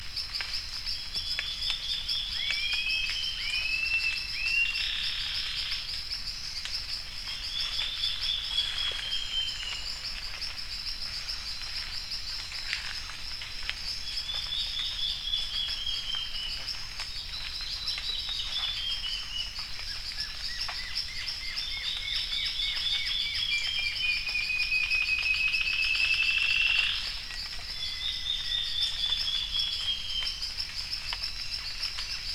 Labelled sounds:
Blue-necked Jacamar (Galbula cyanicollis)
- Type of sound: song
- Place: Carajás, Salobo area, Pará, Brazil
- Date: 2005-01-19 07:15
- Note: ID certainty 100%. (Archiv. tape 355 side B track 29 seq. A)